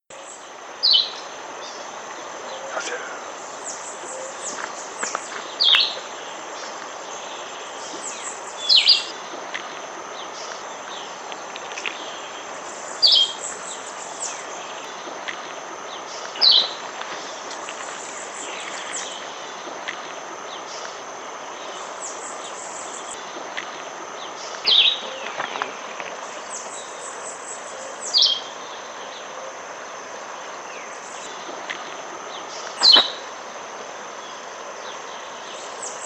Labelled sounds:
Chivi Vireo (Vireo chivi)
- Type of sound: song
- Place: Ayampe, Manabi, Ecuador
- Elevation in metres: 220
- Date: 2013-03-19 07:15